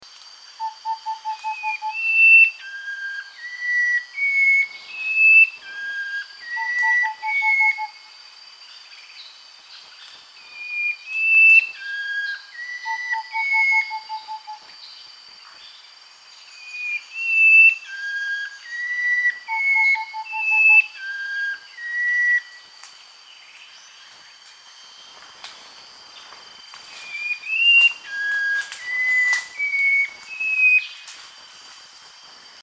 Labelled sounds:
Sooty-capped Babbler (Malacopteron affine)
- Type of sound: song
- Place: Way Kambas NP, Lampung, Sumatra, Indonesia
- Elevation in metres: 30
- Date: 2016-07-14 08:51